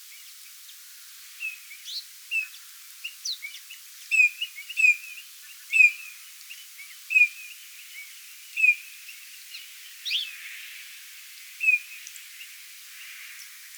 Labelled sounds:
Eurasian Bullfinch (Pyrrhula pyrrhula)
- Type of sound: call
- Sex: male
- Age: adult
- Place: Straumsbukta SNI, Norway
- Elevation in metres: 10
- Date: 2021-04-25 12:00
- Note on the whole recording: Mixpre3 II